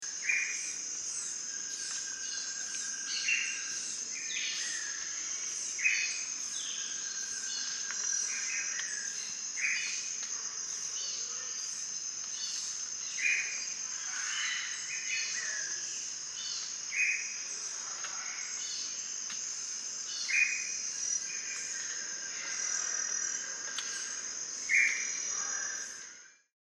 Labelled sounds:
Black-faced Antthrush (Formicarius analis)
- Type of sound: call
- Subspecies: panamensis
- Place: Plantation trail, Panama
- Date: 2015-02-21 6:00